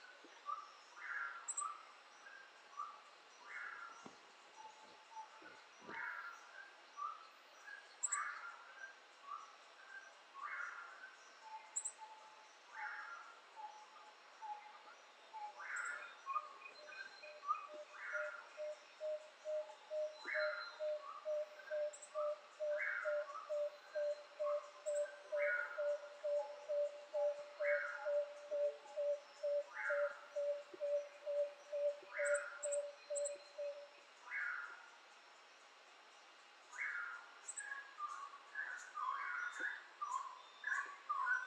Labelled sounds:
Tawny-bellied Screech Owl (Megascops watsonii)
- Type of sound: song